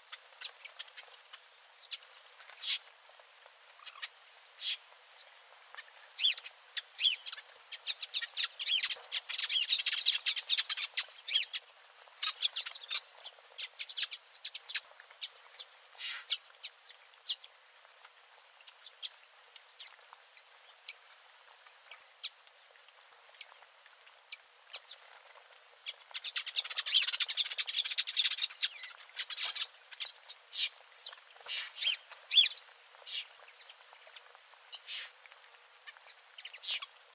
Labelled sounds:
Black-headed Weaver (Ploceus melanocephalus)